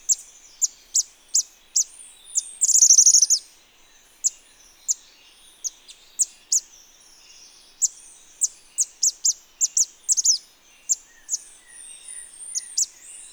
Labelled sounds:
Variegated Bristle Tyrant (Pogonotriccus poecilotis)
- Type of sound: dawn song